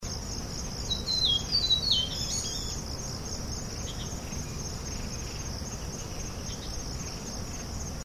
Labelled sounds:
Grey-cheeked Fulvetta (Alcippe morrisonia)
- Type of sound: song
- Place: Shanshang District, Tainan City, Taiwan
- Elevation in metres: 40
- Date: 2015-03-30 07:47